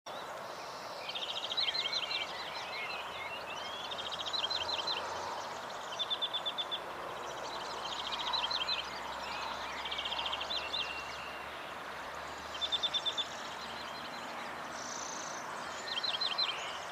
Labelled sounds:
European Greenfinch (Chloris chloris)
- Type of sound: song
- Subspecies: aurantiiventris
- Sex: male
- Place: parque del tamarguillo, sevilla, andalucía, Spain
- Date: 2015-05-08
- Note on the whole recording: Este parque periurbano es una zona que se ha conseguido restaurar con diversas especies de árboles y vegetación riparia que rodea varias lagunas y el cauce de un arroyo. Las grabaciones a veces son más cortas de lo deseado porque el lugar se encuentra muy cerca del aeropuerto de Sevilla, de hecho se pueden ver los aviones aterrizando y despegando desde este parque, y esto perturba los audios. Actualmente este parque está en peligro debido a que se quiere destruír parte de él para hacer una nueva carretera